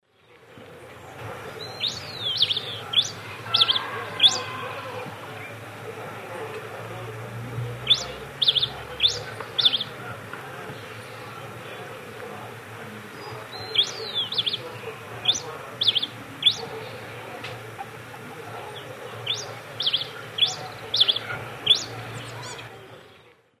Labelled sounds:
Red Pileated Finch (Coryphospingus cucullatus)
- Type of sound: song
- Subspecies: fargoi
- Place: Zamora-Chinchipe: near Valladolid, Ecuador
- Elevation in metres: 1500
- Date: 1997-01-02 06:30